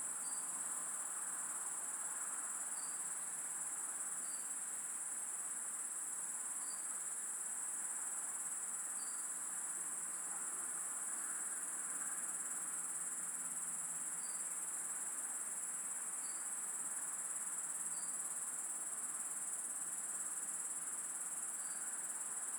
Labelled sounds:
Short-toed Treecreeper (Certhia brachydactyla)
- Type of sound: call